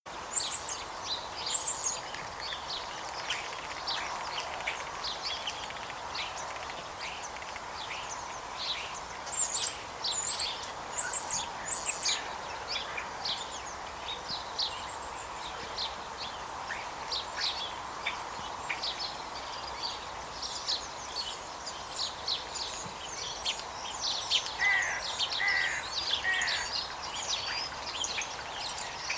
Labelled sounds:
Common Starling (Sturnus vulgaris)
- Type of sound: song
- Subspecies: vulgaris
- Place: Malvern, Worcestershire, England, United Kingdom
- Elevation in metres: 60
- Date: 2013-12-26 11:00